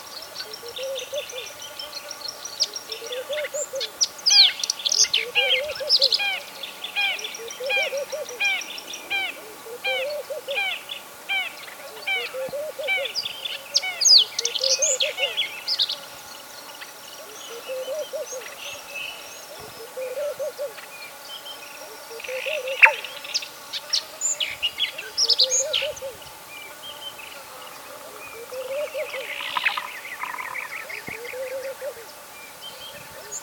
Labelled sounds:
Bar-throated Apalis (Apalis thoracica)
- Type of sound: call
- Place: City of Matlosana (near Klerksdorp), Southern DC, North West, South Africa
- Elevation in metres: 1400
- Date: 2021-03-02 07:30
- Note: Calling amongst plenty of other birds. In thornveld against steep hillside